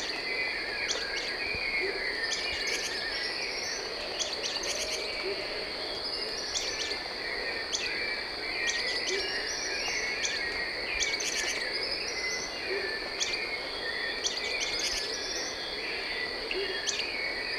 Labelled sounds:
Coopmans's Elaenia (Elaenia brachyptera)